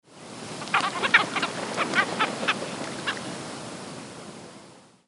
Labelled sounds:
Black Skimmer (Rynchops niger)
- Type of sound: song
- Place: Arroyo Maldonado, Maldonado, Uruguay
- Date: 2005-02-19